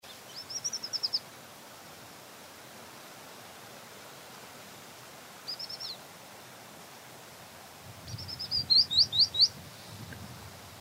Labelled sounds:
Tropical Gnatcatcher (Polioptila plumbea)
- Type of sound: song
- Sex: male
- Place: Mirangaba, Bahia, Brazil
- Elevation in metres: 850
- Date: 2015-07-23 08:00